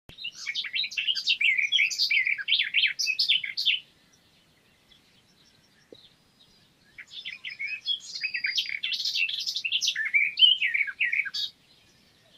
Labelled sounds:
Garden Warbler (Sylvia borin)
- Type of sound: song
- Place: Oder-Spree (near Tauche), Brandenburg, Germany
- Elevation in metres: 70
- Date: 2019-05-30 04:26